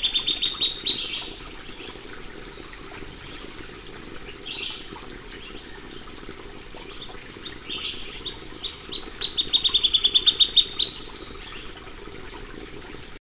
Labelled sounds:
Lesser Woodcreeper (Xiphorhynchus fuscus)
- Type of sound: song